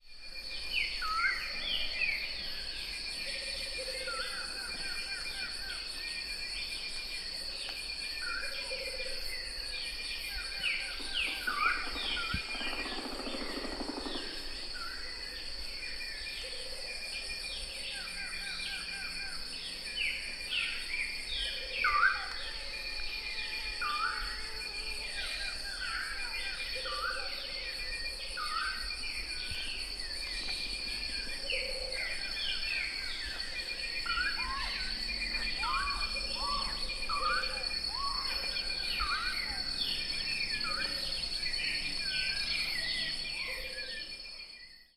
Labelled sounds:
Short-tailed Nighthawk (Lurocalis semitorquatus)
- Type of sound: call, song
- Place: Parque Natural Augusto Rushi, São José dos Campos, SP, Brazil
- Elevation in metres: 750
- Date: 2020-10-05 05:00